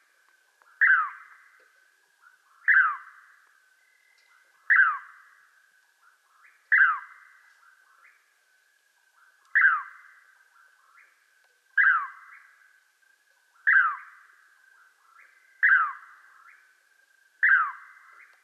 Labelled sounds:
Eared Poorwill (Nyctiphrynus mcleodii)
- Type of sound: song